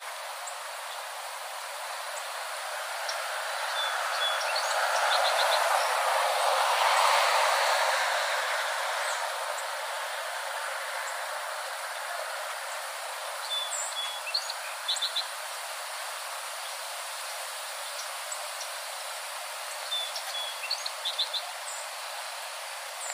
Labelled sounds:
Song Sparrow (Melospiza melodia)
- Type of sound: song
- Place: Dover, Kent County, Delaware, United States
- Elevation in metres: 10
- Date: 2016-10-23 15:30
- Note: Bird singing by the pond. Filtered and amplified